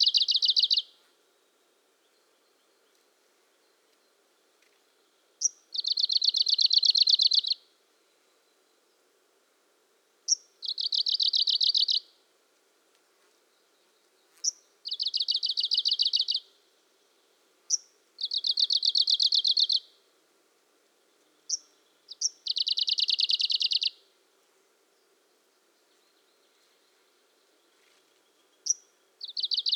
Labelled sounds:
Arctic Warbler (Phylloscopus borealis)